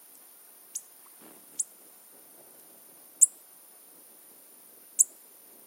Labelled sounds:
White-tailed Goldenthroat (Polytmus guainumbi)
- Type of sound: flight call
- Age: adult, uncertain
- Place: Inajá, State of Paraná, Brazil
- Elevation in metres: 280
- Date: 2022-04-19 11:00